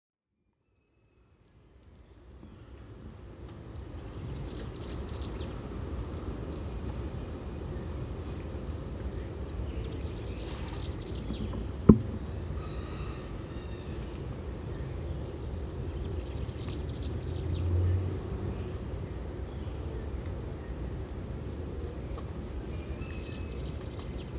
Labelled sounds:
Bananaquit (Coereba flaveola)
- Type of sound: song
- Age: adult
- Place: Zoológico Municipal de Guarulhos, Guarulhos, São Paulo, Brazil
- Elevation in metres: 750
- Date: 2020-09-23 06:01
- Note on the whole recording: A bird singing on canopy of exotic tree (Bauhinia sp.) during foraging on her flowers. Recorded with cell phone and homemade parabolic